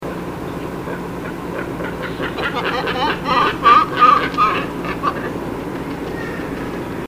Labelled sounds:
Great Cormorant (Phalacrocorax carbo)
- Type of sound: call
- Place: Cassano allo Ionio, Provincia di Cosenza, Calabria, Italy
- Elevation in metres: 0
- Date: 2015-12-30 12:20
- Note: Calls issued on arrival of an individual at roost